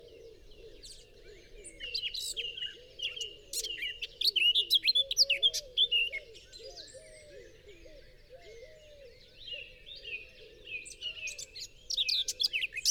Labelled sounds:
Eurasian Blackcap (Sylvia atricapilla)
- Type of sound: song
- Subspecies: atricapilla
- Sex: male
- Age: adult
- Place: Ryedale District (near Helperthorpe), North Yorkshire, England, United Kingdom
- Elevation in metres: 80
- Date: 2020-05-03 05:36